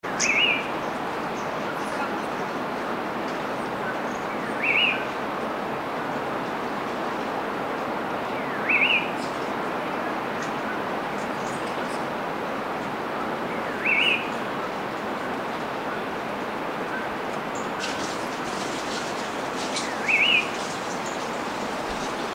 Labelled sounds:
Chestnut-crowned Laughingthrush (Trochalopteron erythrocephalum)
- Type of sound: song
- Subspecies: nigrimentum
- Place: Trongsa, Trongsa, Bhutan
- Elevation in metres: 2200
- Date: 2012-11-10 09:30
- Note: Bird singing from below the lodge in heavy underbrush and light wooded habitat